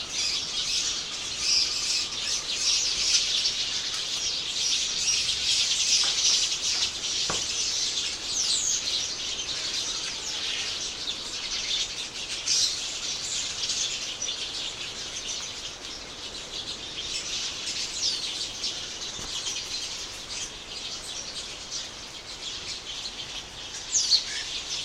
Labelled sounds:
House Sparrow (Passer domesticus)
- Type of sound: call